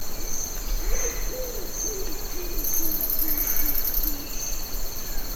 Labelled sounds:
Island Imperial Pigeon (Ducula pistrinaria)
- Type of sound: call
- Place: Bagaman Island, Calvados Chain, Milne Bay Province, Papua New Guinea
- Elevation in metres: 15
- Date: 2009-11-05 06:40